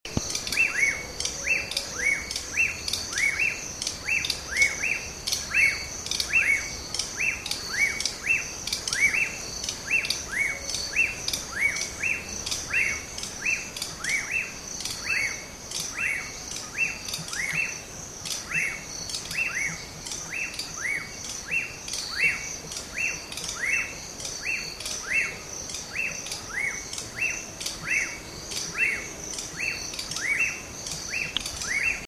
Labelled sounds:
Black-backed Puffback (Dryoscopus cubla)
- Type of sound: duet, song
- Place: Xanadu Farm, Lusaka, Zambia
- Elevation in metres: 1400
- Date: 2010-01-10